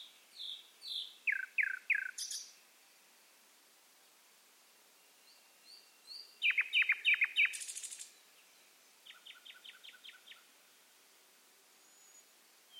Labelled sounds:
Common Nightingale (Luscinia megarhynchos)
- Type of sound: song